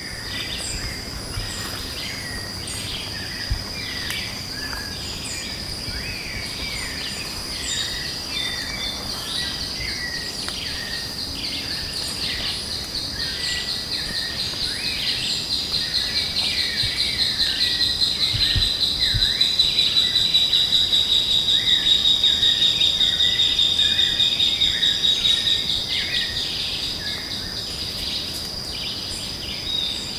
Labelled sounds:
Plain-winged Woodcreeper (Dendrocincla turdina)
- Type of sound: song